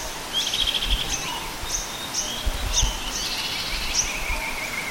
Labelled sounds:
Common Woodshrike (Tephrodornis pondicerianus)
- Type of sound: call
- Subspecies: orientis
- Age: adult
- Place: Tmat Boey, Preah Vihear Province, Cambodia
- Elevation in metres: 70
- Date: 2016-03-25 09:00